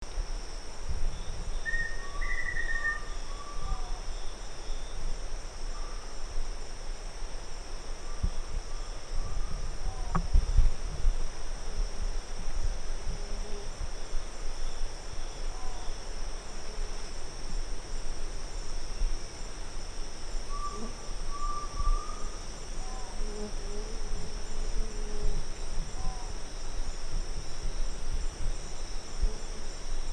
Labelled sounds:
Black-faced Antthrush (Formicarius analis)
- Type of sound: song
- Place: Ramal Icuriã, Assis Brasil, Acre, Brazil
- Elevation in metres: 320
- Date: 2013-06-25 16:30